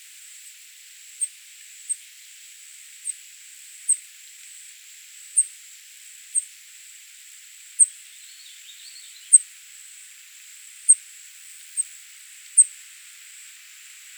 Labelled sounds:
Bachman's Sparrow (Peucaea aestivalis)
- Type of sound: call
- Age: adult
- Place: Sebastian River Preserve, Brevard County, Florida, United States
- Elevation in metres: 10
- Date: 2022-03-10 09:26
- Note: Bird in open palmetto/grass Florida prairie habitat